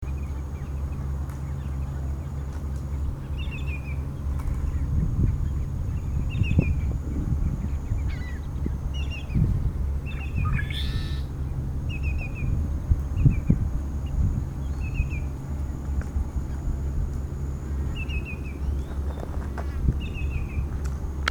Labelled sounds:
Lesser Yellowlegs (Tringa flavipes)
- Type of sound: song
- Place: Camino hacia La Berbería, Choluteca, Honduras
- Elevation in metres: 0
- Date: 2018-01-03 17:30